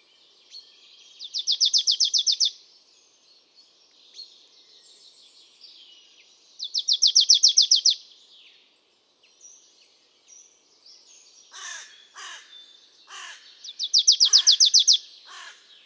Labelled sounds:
Marsh Tit (Poecile palustris)
- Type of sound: song